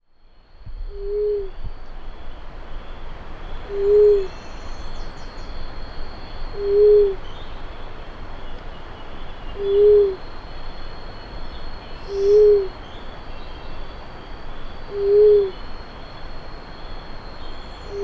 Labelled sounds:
White-throated Quail-Dove (Zentrygon frenata)
- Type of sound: song
- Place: Montezuma Peak Road, Pueblo Rico, Risaralda, W Andes - Tatama National Park, Colombia
- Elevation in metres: 1400